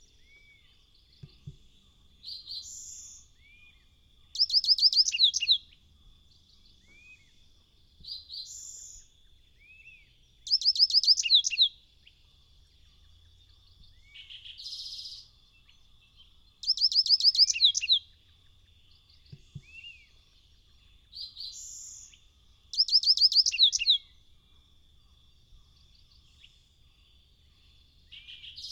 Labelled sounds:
Yellow-eyed Junco (Junco phaeonotus)
- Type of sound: song